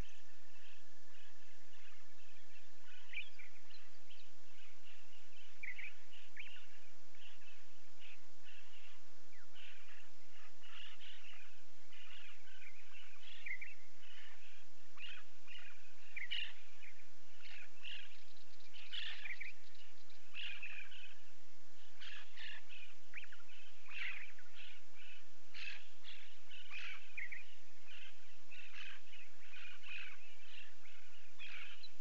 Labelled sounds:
Princess Parrot (Polytelis alexandrae)